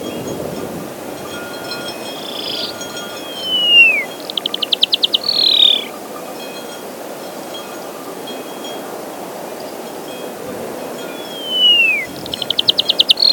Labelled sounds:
African Rock Pipit (Anthus crenatus)
- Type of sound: song
- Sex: male
- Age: adult
- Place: Lundins Neck pass, Barkley East, Eastern Cape, South Africa
- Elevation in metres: 1900
- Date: 2013-11-14 10:30